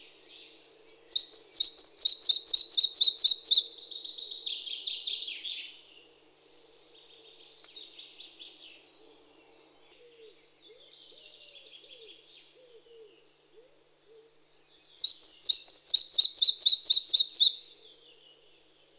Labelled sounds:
Red-breasted Flycatcher (Ficedula parva)
- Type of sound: song